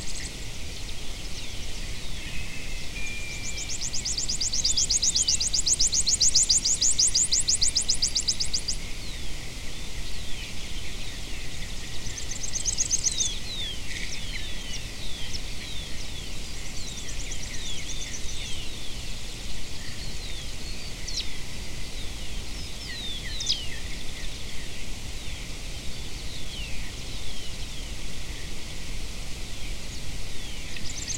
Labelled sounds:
Grassland Yellow Finch (Sicalis luteola)
- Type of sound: song